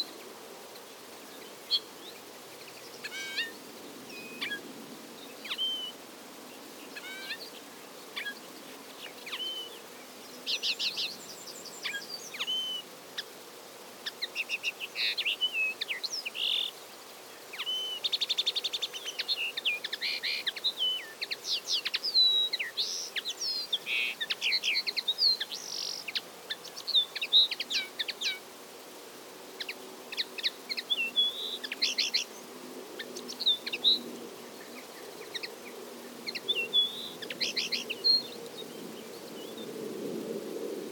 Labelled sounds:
Common Linnet (Linaria cannabina)
- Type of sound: song